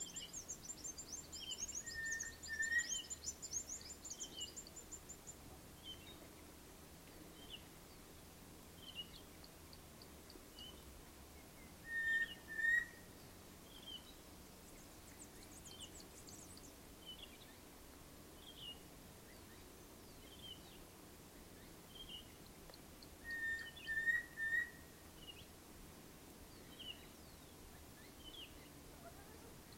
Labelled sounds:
Rufous-faced Antpitta (Grallaria erythrotis)
- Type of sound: song
- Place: Chuspipata, La Paz, Bolivia
- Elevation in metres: 3002
- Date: 2011-09-08 08:08
- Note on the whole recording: Natural song. Distance to mic. 8m, seen later. Song mixture of two and three note phrases